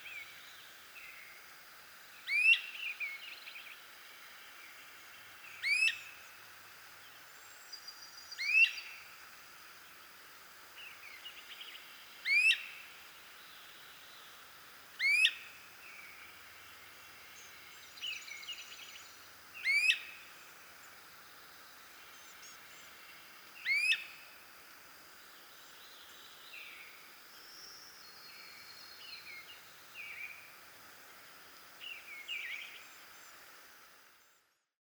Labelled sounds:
Great Crested Flycatcher (Myiarchus crinitus)
- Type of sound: call